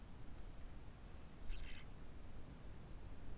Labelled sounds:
Common Starling (Sturnus vulgaris)
- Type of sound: call
- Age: adult
- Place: Rùm, Highland Council, Scotland, United Kingdom
- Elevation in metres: 10
- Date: 2021-07-07 10:01